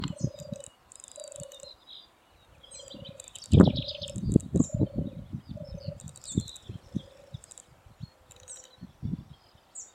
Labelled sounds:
European Turtle Dove (Streptopelia turtur)
- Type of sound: song
- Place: Ottenby, Öland, Sweden
- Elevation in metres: 1
- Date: 2021-06-02 07:00